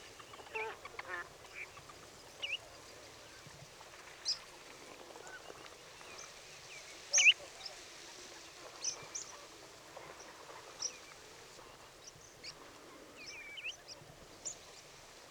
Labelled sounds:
Spotted Redshank (Tringa erythropus)
- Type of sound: flight call
- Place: Tsagaan Burgaasanii Hüryee, Zereg, Khovd, Mongolia
- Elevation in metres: 1100
- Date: 2022-09-02 17:30